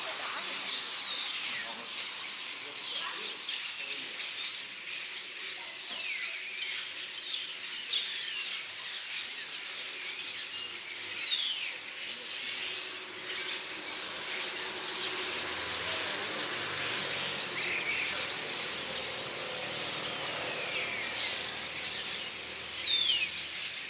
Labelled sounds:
Spotless Starling (Sturnus unicolor)
- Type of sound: call, song
- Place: Arrondissement de Calvi (near Algajola), Haute-Corse, Corse, France
- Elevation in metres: 10
- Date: 2022-10-13 19:00
- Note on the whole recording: sleeping place of a flock